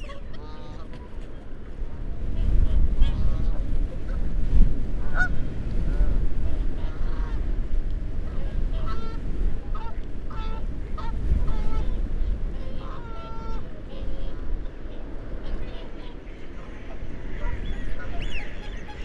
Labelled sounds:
Whooper Swan (Cygnus cygnus)